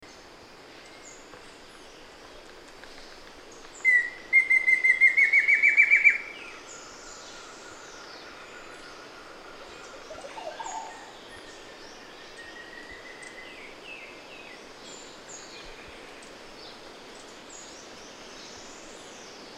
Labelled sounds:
Mayan Antthrush (Formicarius moniliger)
- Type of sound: song
- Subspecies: moniliger
- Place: Reserva de la Biosfera Selva el Ocote, Chiapas, Mexico
- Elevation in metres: 950
- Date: 2015-03-22 07:49
- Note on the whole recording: Same bird as XC261414. [Quiet voice of this species in the background is playback]